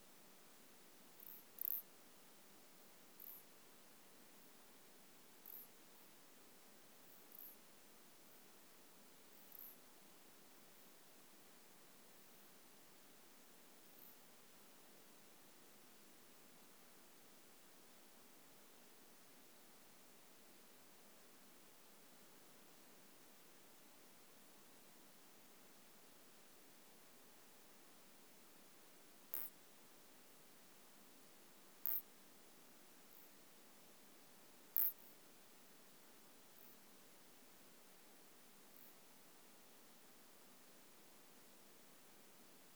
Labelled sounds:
Durmitor Plump Bush-cricket (Isophya clara)
- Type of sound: calling song